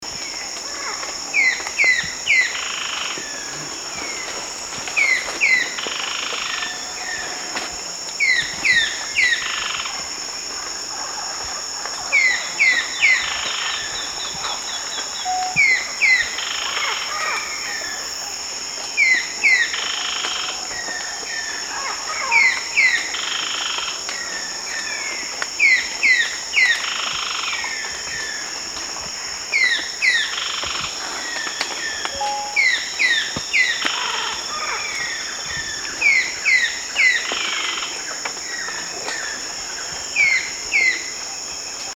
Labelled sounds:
Eastern Woodhaunter (Automolus subulatus)
- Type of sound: song
- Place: Rio Chandless - Parque Estadual Chandless, Manoel Urbano - Acre, Brazil
- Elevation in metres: 180
- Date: 2019-05-07 07:30